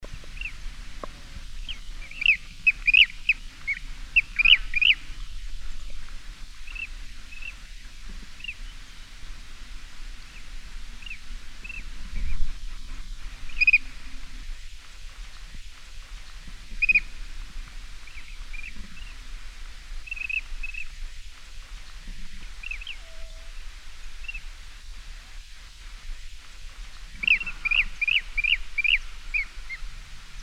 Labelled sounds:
Olive Bee-eater (Merops superciliosus)
- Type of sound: call, flight call
- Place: Awash NP, Oromia, Ethiopia
- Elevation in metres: 1000
- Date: 2011-11-02 08:54